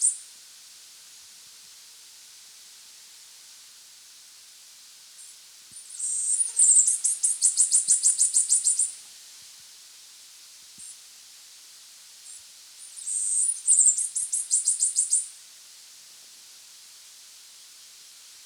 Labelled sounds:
Slate-colored Seedeater (Sporophila schistacea)